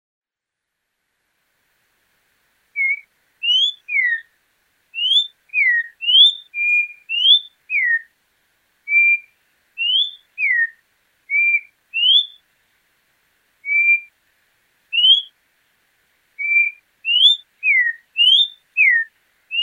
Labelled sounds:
Orange-backed Troupial (Icterus croconotus)
- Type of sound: song
- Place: Alrededores rio Pilaga, Formosa, Argentina